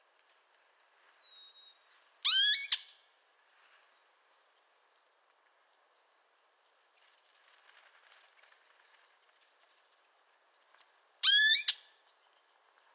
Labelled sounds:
Eared Quetzal (Euptilotis neoxenus)